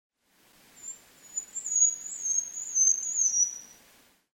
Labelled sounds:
African Spotted Creeper (Salpornis salvadori)
- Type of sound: song
- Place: Wondo Genet, Ethiopia
- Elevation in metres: 2075
- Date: 2011-02-04 16:00
- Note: Our guide had been whistling Spotted Creeper song some half an hour earlier at this spot